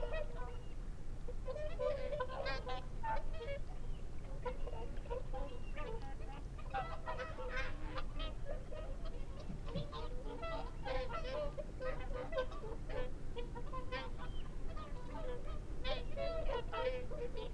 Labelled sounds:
Whooper Swan (Cygnus cygnus)